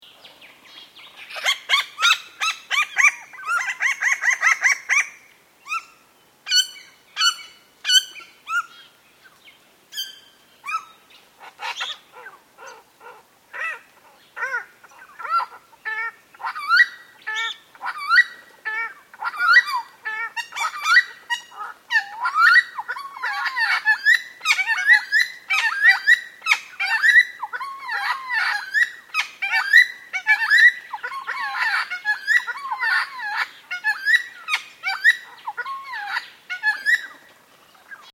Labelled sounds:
Silver-crowned Friarbird (Philemon argenticeps)
- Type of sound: call
- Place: Bundilla Waterhole, nth. Hell's Gate, NT, Australia
- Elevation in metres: 3
- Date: 1993-07-31 8:10
- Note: calls then unsynchronised duet